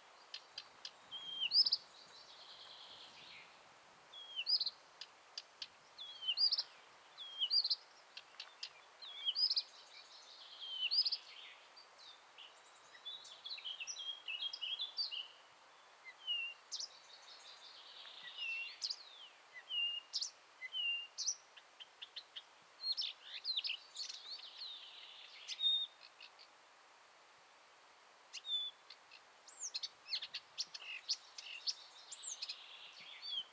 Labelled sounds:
Blyth's Reed Warbler (Acrocephalus dumetorum)
- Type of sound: song